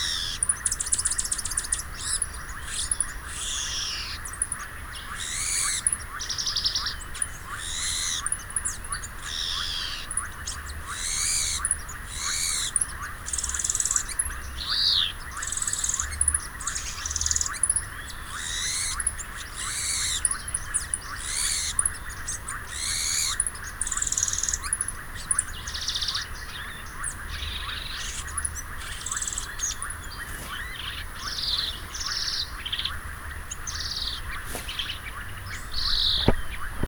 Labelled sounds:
Thick-billed Euphonia (Euphonia laniirostris)
- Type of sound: song
- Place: Torti, San Francisco Nature Reserve, Panama
- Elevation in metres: 320
- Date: 2017-05-13 15:50
- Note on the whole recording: Bird was singing for several minutes, out of view in dense brush, about 2 m from the ground. When I got within about 3 m, it flew away on the other side of the brush, so I never saw it. Song ID was by Nando Quiroz. Recording was normalized to -3 dB